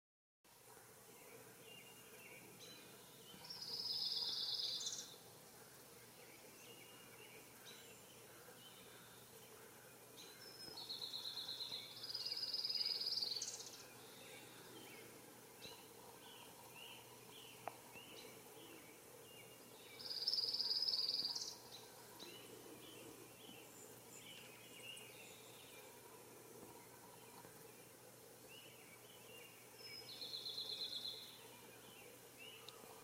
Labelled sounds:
Orange-crowned Warbler (Leiothlypis celata)
- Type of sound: song
- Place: Vancouver Island (near Victoria), Capital, British Columbia, Canada
- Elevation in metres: 30
- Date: 2021-05-09 06:30
- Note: Songs at: 0:03, 0:11, 0:19